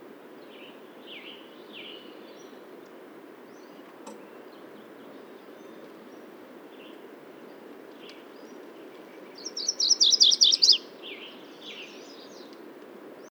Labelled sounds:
MacGillivray's Warbler (Geothlypis tolmiei)
- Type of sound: song